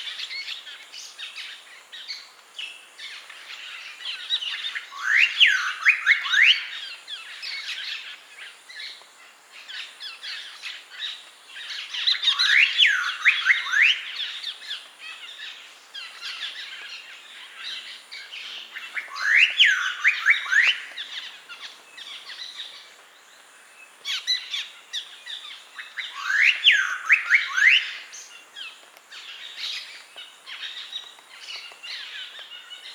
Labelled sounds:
Striated Laughingthrush (Grammatoptila striata)
- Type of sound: song